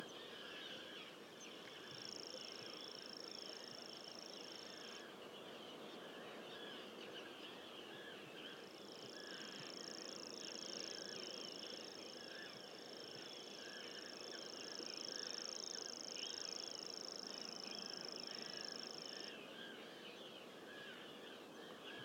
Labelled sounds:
Common Grasshopper Warbler (Locustella naevia)
- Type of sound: song
- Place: Carne, Wexford, County Wexford, Ireland
- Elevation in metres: 0
- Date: 2022-07-27 21:30